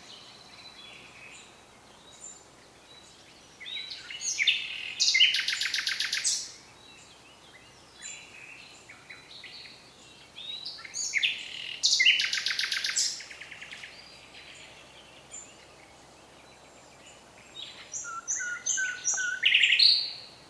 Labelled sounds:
Common Nightingale (Luscinia megarhynchos)
- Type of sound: song